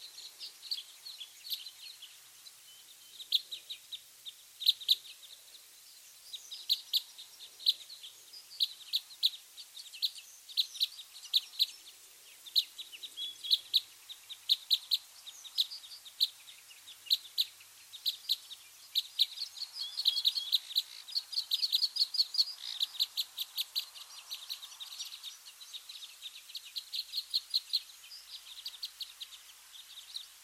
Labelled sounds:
Red Crossbill (Loxia curvirostra)